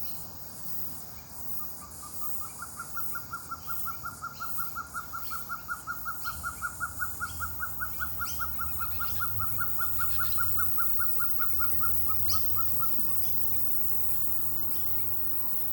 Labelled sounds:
Pale-vented Bush-hen (Amaurornis moluccana)
- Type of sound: call
- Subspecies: moluccana
- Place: Aspley, Brisbane City, Queensland, Australia
- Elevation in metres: 30
- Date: 2021-01-05 09:20